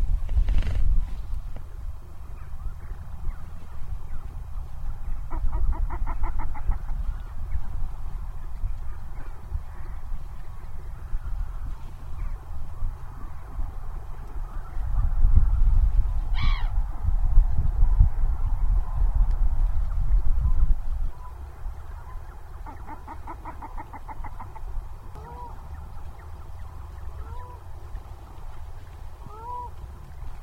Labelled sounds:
Common Shelduck (Tadorna tadorna)
- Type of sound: call